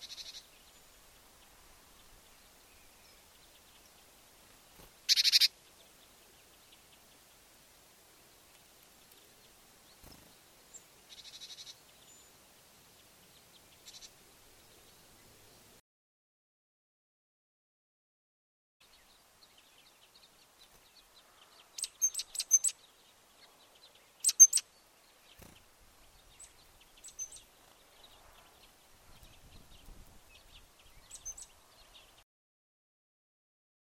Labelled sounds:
Great Tit (Parus major)
- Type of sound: call